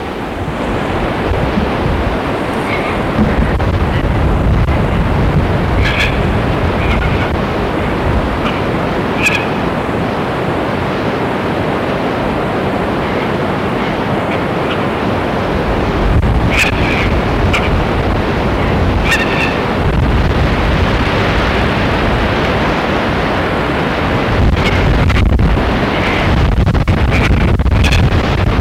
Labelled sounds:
Red-tailed Tropicbird (Phaethon rubricauda)
- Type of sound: call
- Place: Christian's Cave, Pitcairn I., United Kingdom
- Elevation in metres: 200
- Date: 2012-02-18 12:00
- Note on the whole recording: natural & seen